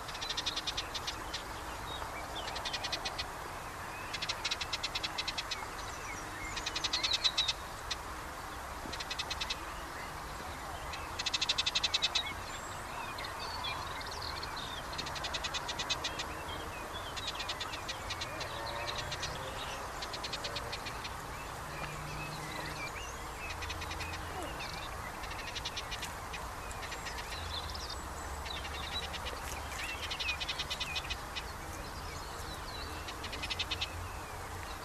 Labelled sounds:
Melodious Warbler (Hippolais polyglotta)
- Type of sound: alarm call